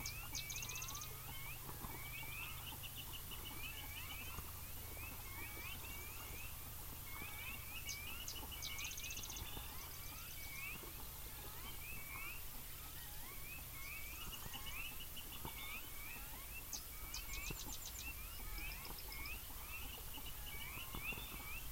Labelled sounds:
Virginia Rail (Rallus limicola)
- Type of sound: call